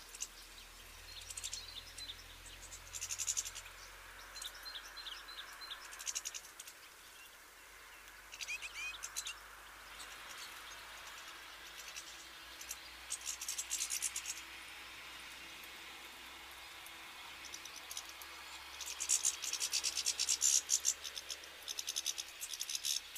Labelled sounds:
European Goldfinch (Carduelis carduelis)